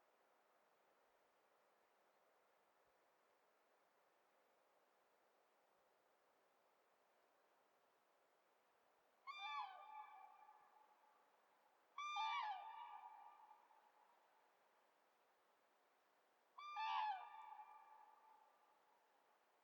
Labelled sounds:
Common Crane (Grus grus)
- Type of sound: call